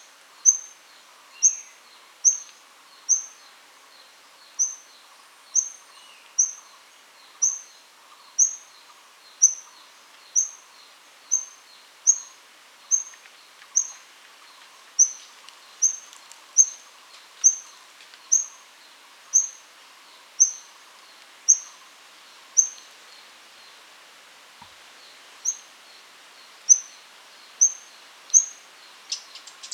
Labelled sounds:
Plain Flowerpecker (Dicaeum minullum)
- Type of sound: song